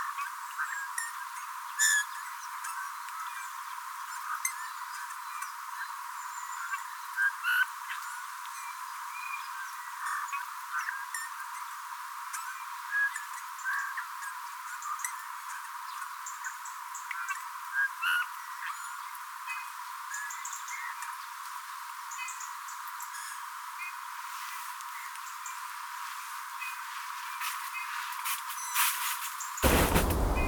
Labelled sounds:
Eurasian Bullfinch (Pyrrhula pyrrhula)
- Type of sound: song